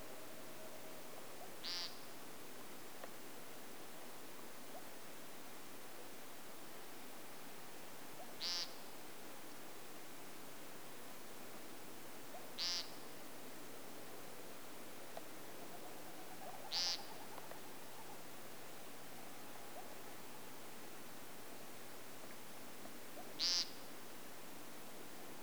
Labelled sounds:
American Woodcock (Scolopax minor)
- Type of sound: call